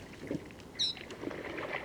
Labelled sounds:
Common Reed Bunting (Emberiza schoeniclus)
- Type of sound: flight call
- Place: Saint-Quentin-en-Tourmont, Somme, Picardy, France
- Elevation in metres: 10
- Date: 2018-12-27 09:00